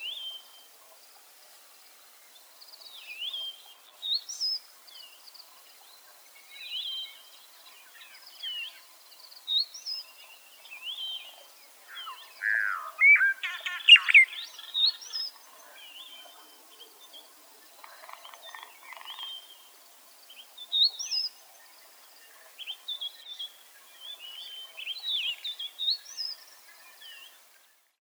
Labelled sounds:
Yellow-throated Longclaw (Macronyx croceus)
- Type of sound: song